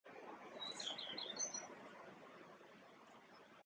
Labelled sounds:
Common Redstart (Phoenicurus phoenicurus)
- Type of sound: song
- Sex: male
- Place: Ausserferrera, Hinterrhein, Graubünden, Switzerland
- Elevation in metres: 1300
- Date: 2017-06-21 15:00